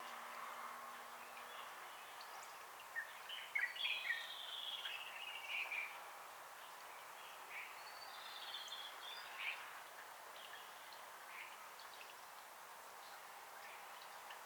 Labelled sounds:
Rufous-tailed Robin (Larvivora sibilans)
- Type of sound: song
- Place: 東引介壽堂, Taiwan
- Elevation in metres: 60
- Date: 2022-04-21 10:30